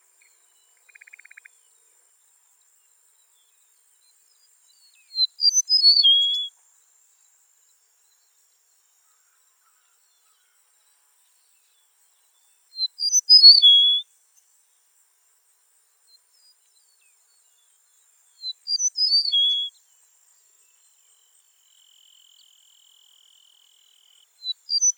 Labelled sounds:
Eastern Meadowlark (Sturnella magna)